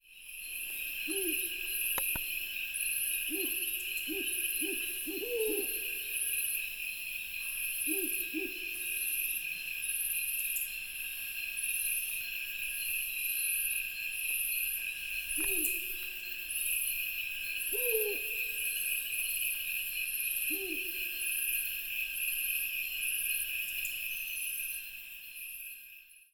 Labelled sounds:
Vermiculated Fishing Owl (Scotopelia bouvieri)
- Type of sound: song
- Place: Ouesso, Sangha, Congo (Brazzaville)
- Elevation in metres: 500
- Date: 2019-10-23 20:30